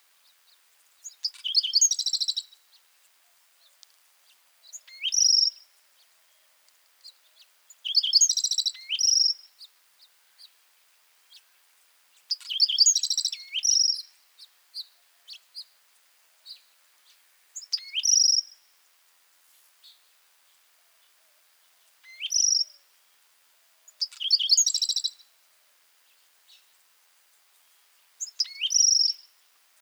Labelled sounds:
Black-throated Sparrow (Amphispiza bilineata)
- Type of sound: song